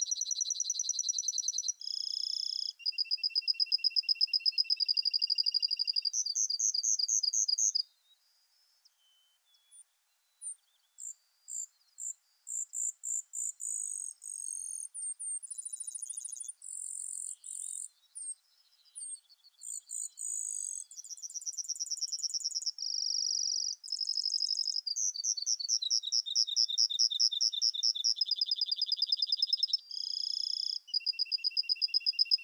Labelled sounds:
Brewer's Sparrow (Spizella breweri)
- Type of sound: song